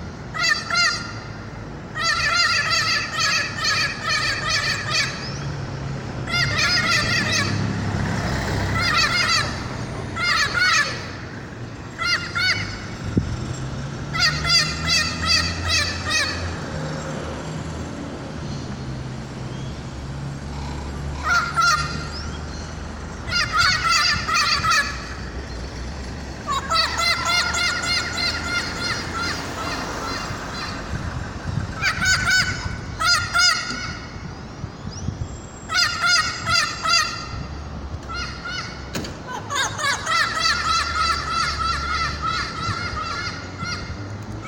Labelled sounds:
Yellow-crowned Amazon (Amazona ochrocephala)
- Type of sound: song